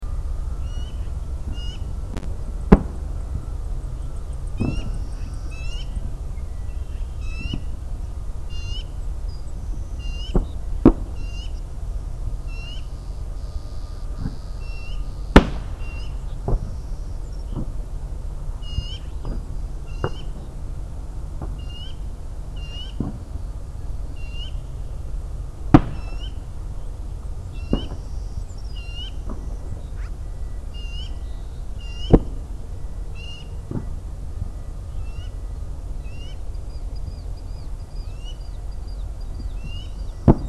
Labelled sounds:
Black-billed Magpie (Pica hudsonia)
- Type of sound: call
- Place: Wood Buffalo (near Fort McMurray), Division No. 16, Alberta, Canada
- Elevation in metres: 260
- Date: 2013-06-05 04:00